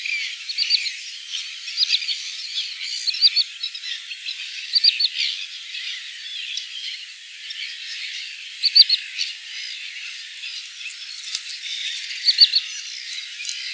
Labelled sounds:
Wood Sandpiper (Tringa glareola)
- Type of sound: flight call
- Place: Lansargues, Hérault, Occitanie, France
- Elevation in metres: 0
- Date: 2017-05-26 09:00